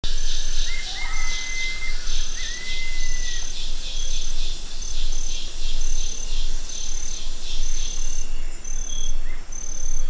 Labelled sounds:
Western Striolated Puffbird (Nystalus obamai)
- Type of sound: call, song
- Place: Ramal Seringal Cachoeira, Xapuri, Acre, Brazil
- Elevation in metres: 260
- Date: 2015-10-29 07:03
- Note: Registro feito nos arredores do Ramal Seringal Cachoeira, próximo de Xapuri - AC, juntamente com Samara Teixeira e nosso guia local Nilson Mendes